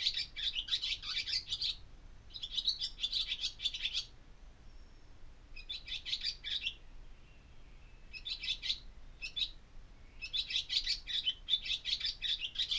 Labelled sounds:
Barn Swallow (Hirundo rustica)